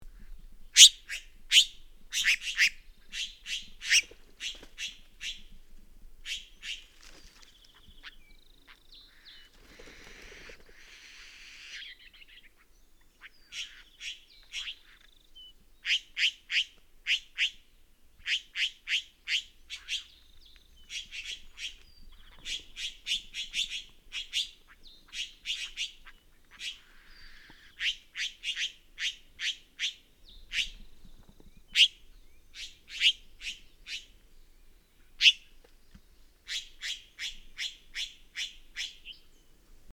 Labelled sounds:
Mexican Jay (Aphelocoma wollweberi)
- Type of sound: call
- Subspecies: couchii
- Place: Boot Springs Trail, Big Bend National Park, Brewster Co., Texas, United States
- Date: 2009-05-18 09:00
- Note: the higher pitched calls are from a juvenile bird; begging calls can be heard faintly in the background